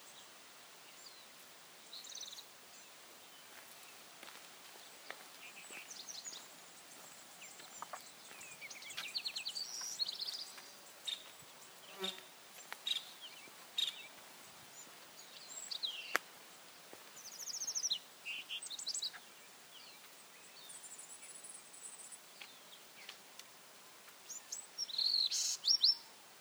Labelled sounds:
Bewick's Wren (Thryomanes bewickii)